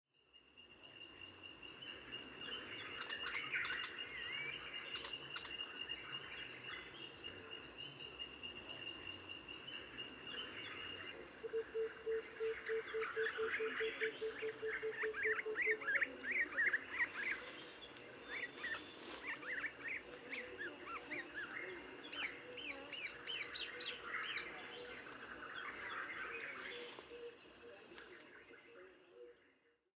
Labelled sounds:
Kemp's Longbill (Macrosphenus kempi)
- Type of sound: song
- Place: Atewa Farmbush, Sagyimase, Ghana
- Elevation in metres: 300
- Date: 2017-11-11 16:51